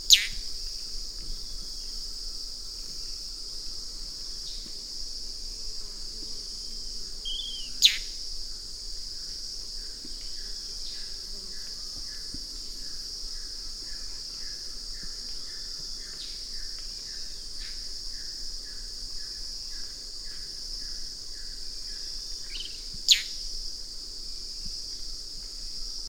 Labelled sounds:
Red-headed Manakin (Ceratopipra rubrocapilla)
- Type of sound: vocalizations while displaying